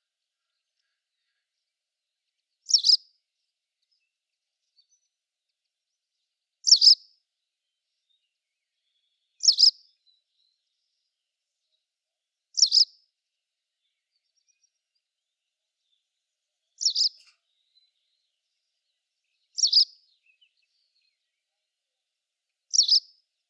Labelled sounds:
White Wagtail (Motacilla alba)
- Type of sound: call